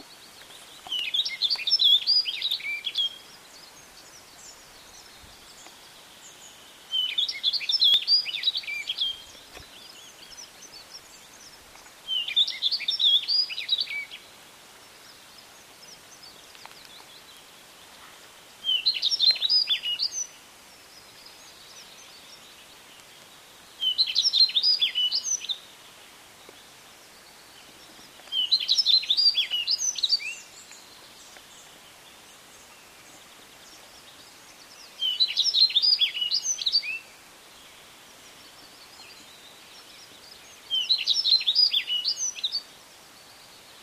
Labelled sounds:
Rustic Bunting (Emberiza rustica)
- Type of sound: song
- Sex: male
- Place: Byflon, Östersund, Jämtland County, Sweden
- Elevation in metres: 300
- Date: 2013-05-12 08:30